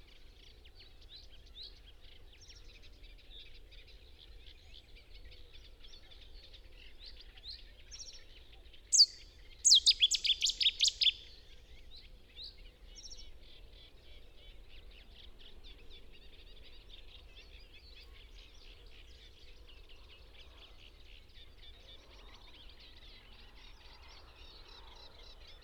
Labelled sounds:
Cetti's Warbler (Cettia cetti)
- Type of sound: song